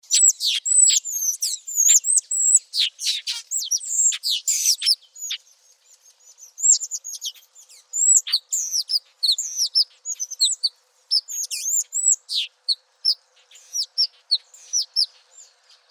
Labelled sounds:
Southern Brown-throated Weaver (Ploceus xanthopterus)
- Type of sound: song
- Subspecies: marleyi
- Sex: male
- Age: adult
- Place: Eastern Shores, St Lucia Wetland Park, KwaZulu-Natal, South Africa
- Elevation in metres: 100
- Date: 2021-01-08 06:30